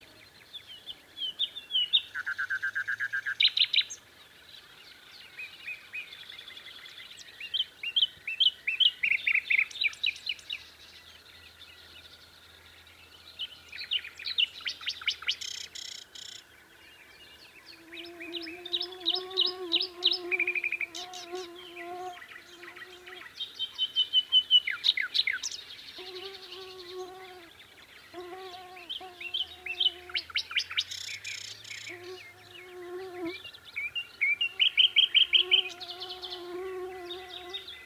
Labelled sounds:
Common Nightingale (Luscinia megarhynchos)
- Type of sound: song
- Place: Qalshengel, Taukum Desert, Kazakhstan
- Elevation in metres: 420
- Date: 2012-06-07 19:00